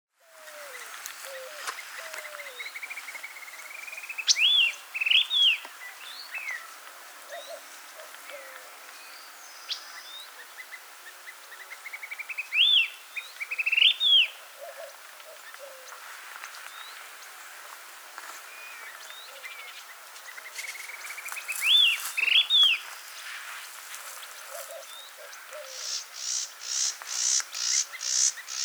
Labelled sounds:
Pileated Flycatcher (Xenotriccus mexicanus)
- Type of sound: song
- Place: Monte Alban, Oaxaca, Mexico
- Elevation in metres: 1900
- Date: 2018-03-01 07:30